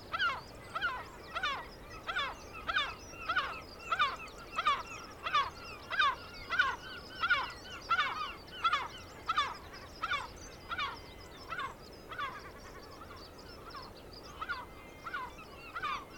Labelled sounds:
European Herring Gull (Larus argentatus)